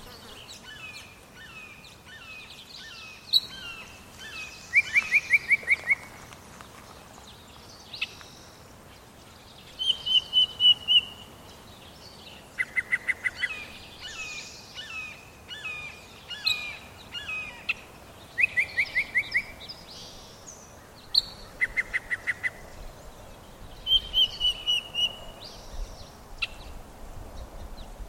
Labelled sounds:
Yellow-breasted Chat (Icteria virens)
- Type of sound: song